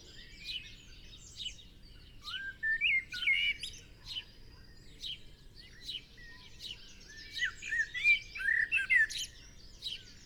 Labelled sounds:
Common Blackbird (Turdus merula)
- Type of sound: song